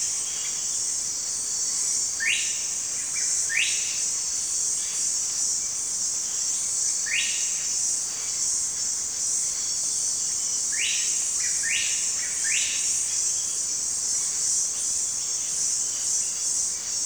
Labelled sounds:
Common Square-tailed Drongo (Dicrurus ludwigii)
- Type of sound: call